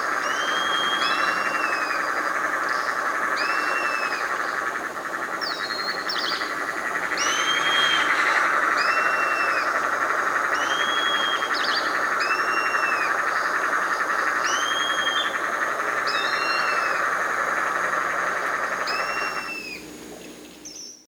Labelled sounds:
Greater Ani (Crotophaga major)
- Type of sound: chorus